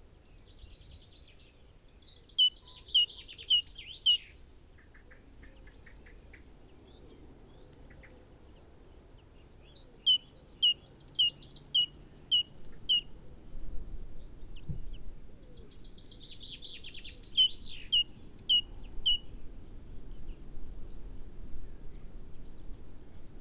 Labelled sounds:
Great Tit (Parus major)
- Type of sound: song